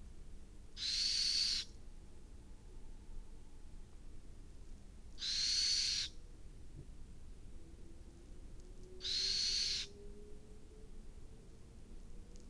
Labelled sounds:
Little Owl (Athene noctua)
- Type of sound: call